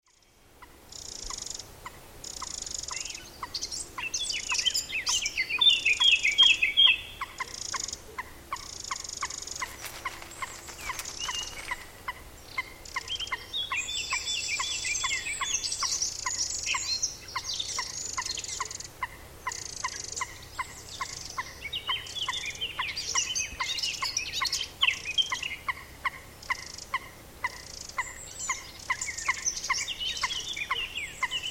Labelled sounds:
Eurasian Coot (Fulica atra)
- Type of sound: call
- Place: Lagoíña do Carreirón, Illa de Arousa, Pontevedra, Galicia, Spain
- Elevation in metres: 10
- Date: 2021-07-25 09:30